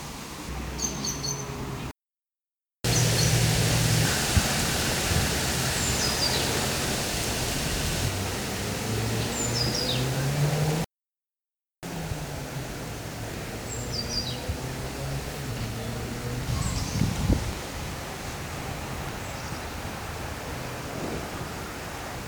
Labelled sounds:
Eurasian Blue Tit (Cyanistes caeruleus)
- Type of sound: call, song
- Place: Santa Maria (near Tavira), Tavira, Faro, Portugal
- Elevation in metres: 0
- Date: 2018-09-07 17:05